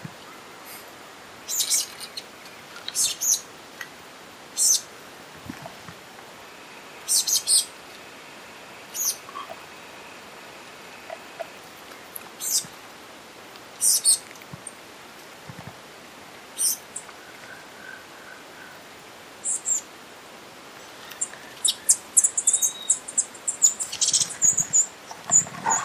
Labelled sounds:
Guira Tanager (Hemithraupis guira)
- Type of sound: call, hatchling or nestling
- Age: adult, nestling
- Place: Santa Rita do Novo Destino, Goiás, Chácara Jayrson, Brazil
- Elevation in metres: 500
- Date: 2020-07-24 7:49
- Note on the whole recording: Filhote pedindo comida para os pais